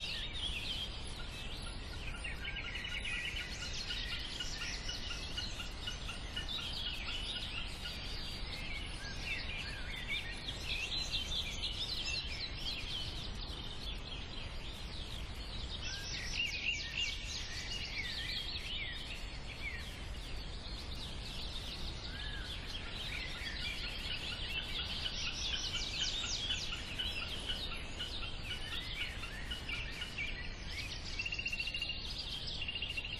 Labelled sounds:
Common Snipe (Gallinago gallinago)
- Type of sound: drumming, song
- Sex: male
- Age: adult
- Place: Prášily, Klatovy District, Plzeň Region, Czech Republic
- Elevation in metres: 850
- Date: 2020-05-29 05:30